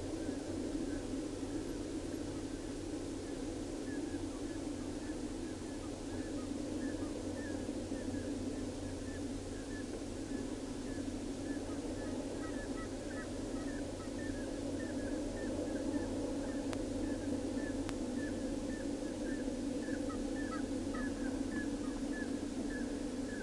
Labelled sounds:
Common Scoter (Melanitta nigra)
- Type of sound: nocturnal flight call